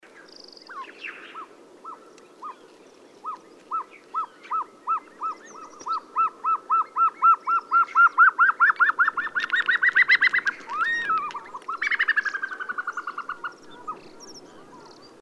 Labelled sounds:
Altai Snowcock (Tetraogallus altaicus)
- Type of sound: series of calls
- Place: Bayankhongorijn Khukh Nuur peak, Mongolia
- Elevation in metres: 3100
- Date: 2013-05-31 07:54